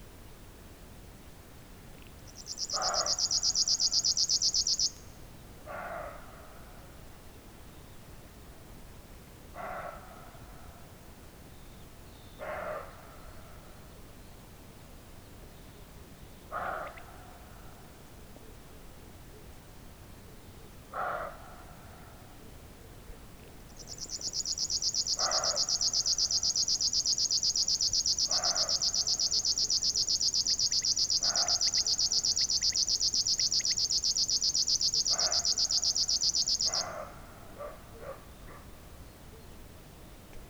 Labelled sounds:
River Warbler (Locustella fluviatilis)
- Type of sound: song